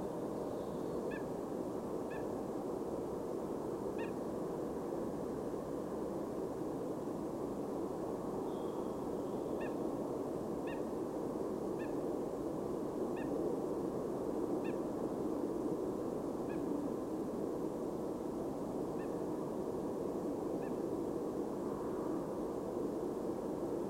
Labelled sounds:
Eurasian Coot (Fulica atra)